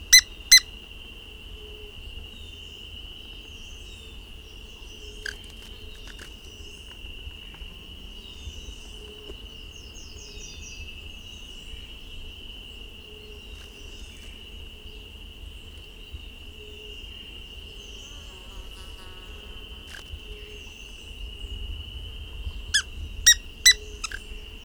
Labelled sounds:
Black-throated Tody-Tyrant (Hemitriccus granadensis)
- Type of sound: call